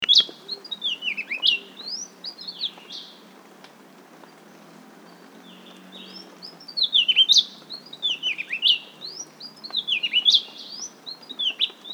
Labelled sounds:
Russet-capped Tesia (Tesia everetti)
- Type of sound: song
- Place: South of Ruteng, Flores, Indonesia
- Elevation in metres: 1800
- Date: 2012-08-13 14:30
- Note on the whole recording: Quite common in wetter evergreen montane forest